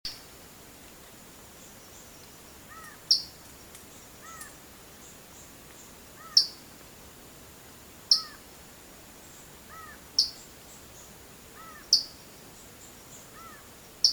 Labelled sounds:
Flavescent Warbler (Myiothlypis flaveola)
- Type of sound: call, song
- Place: Lavras, Lavras, Minas Gerais, Brazil
- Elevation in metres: 800
- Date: 2014-02-25 07:30